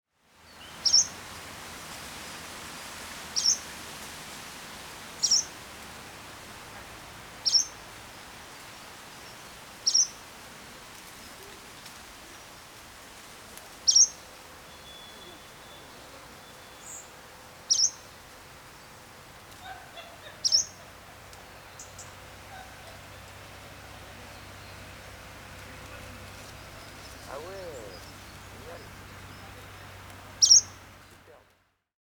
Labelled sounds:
Hume's Leaf Warbler (Phylloscopus humei)
- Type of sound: call
- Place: La Rochelle, Charente-Maritime, Nouvelle-Aquitaine, France
- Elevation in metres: 0
- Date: 2023-01-28 12:30
- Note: High-pass filtered. sd702 + mkh8070